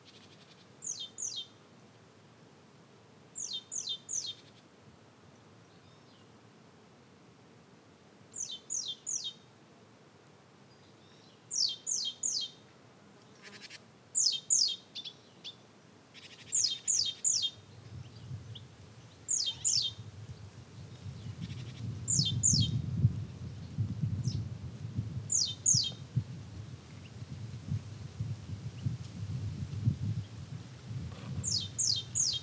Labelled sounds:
Great Tit (Parus major)
- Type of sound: song
- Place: Conceição de Tavira, Tavira, Faro, Portugal
- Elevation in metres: 90
- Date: 2019-03-02 14:40